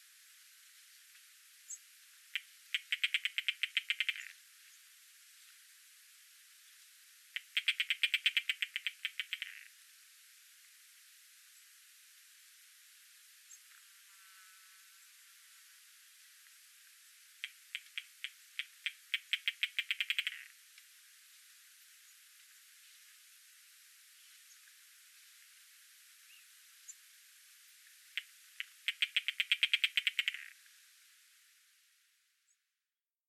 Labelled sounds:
Red-crested Cotinga (Ampelion rubrocristatus)
- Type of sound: call